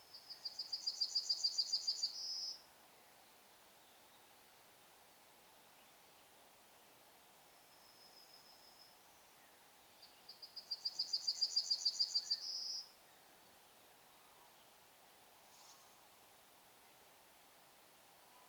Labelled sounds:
Yellowhammer (Emberiza citrinella)
- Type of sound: song